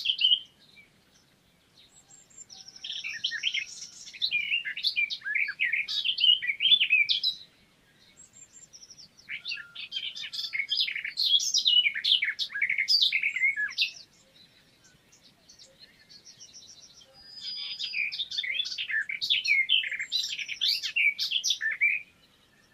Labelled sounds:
Garden Warbler (Sylvia borin)
- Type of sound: song